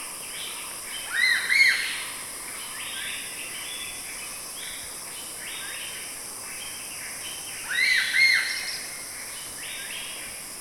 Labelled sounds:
Tickell's Brown Hornbill (Anorrhinus tickelli)
- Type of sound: call